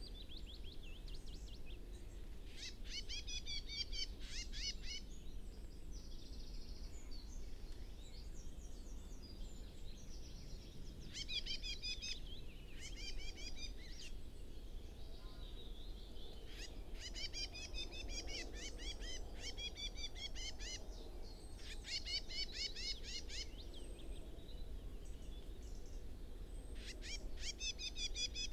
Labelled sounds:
Great Tit (Parus major)
- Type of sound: begging call